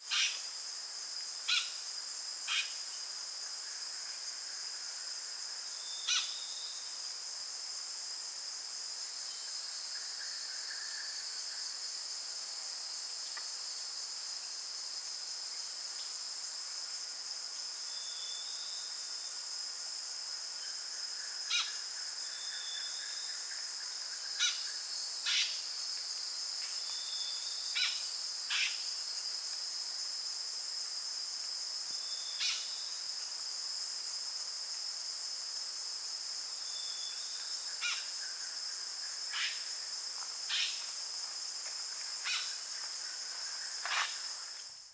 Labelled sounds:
Blue-billed Malimbe (Malimbus nitens)
- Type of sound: call
- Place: Parc National de la Forêt du Banco, Abidjan, Ivory Coast
- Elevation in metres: 30
- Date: 2017-12-10 12:30